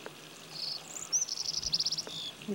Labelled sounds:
Radde's Accentor (Prunella ocularis)
- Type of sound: song
- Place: Yahyalı, Kayseri, Turkey
- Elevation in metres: 1700
- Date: 2016-05-19 06:30